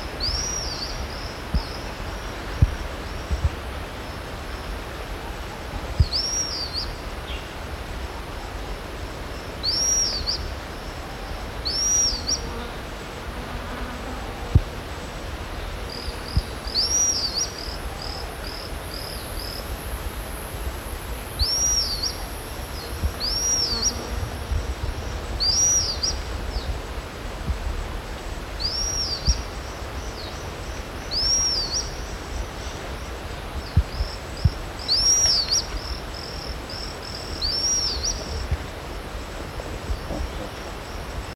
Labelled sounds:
Double-toothed Kite (Harpagus bidentatus)
- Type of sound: call